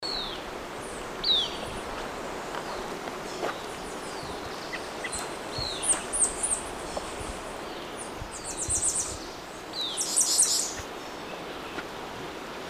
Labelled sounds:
Peg-billed Finch (Acanthidops bairdi)
- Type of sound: song
- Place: Volcan Poas NP, Costa Rica
- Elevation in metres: 2400
- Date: 2012-03-18